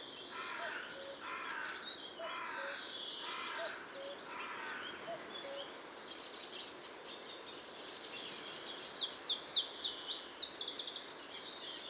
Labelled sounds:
Iberian Chiffchaff (Phylloscopus ibericus)
- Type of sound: song